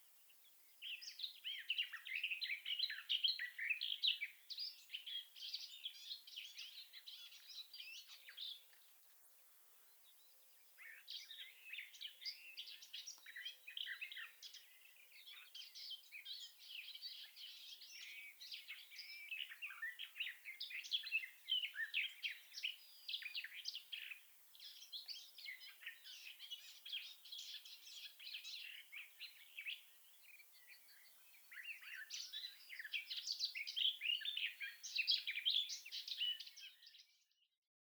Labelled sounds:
Garden Warbler (Sylvia borin)
- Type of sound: song